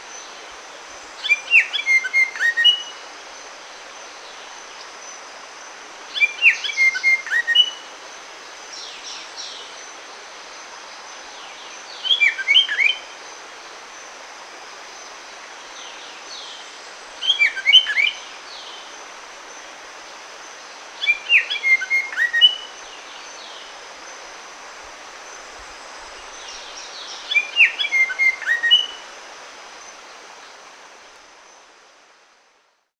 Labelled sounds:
Spotted Fantail (Rhipidura perlata)
- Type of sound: song